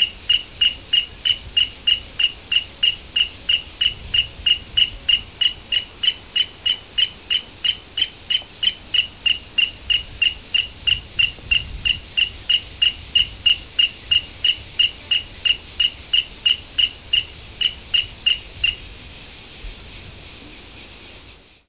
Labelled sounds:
Russet-crowned Crake (Rufirallus viridis)
- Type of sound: song